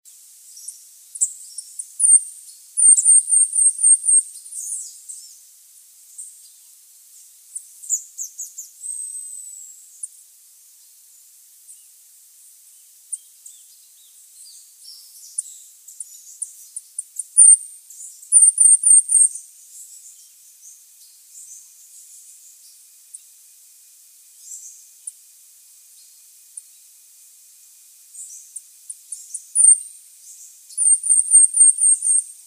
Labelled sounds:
Dotted Tanager (Ixothraupis varia)
- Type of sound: song
- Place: Tarapoto, KM 14, Peru
- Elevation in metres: 900
- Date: 2010-12-27